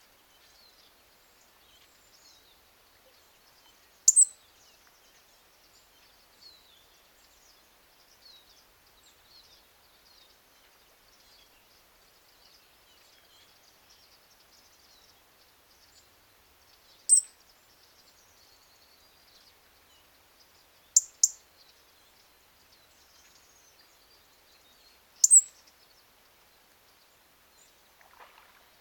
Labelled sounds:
European Robin (Erithacus rubecula)
- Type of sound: call